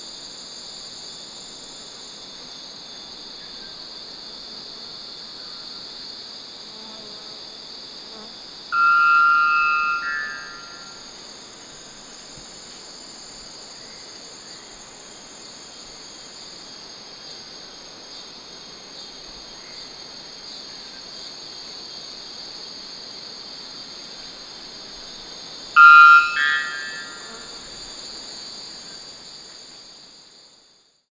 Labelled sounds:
White Bellbird (Procnias albus)
- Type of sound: song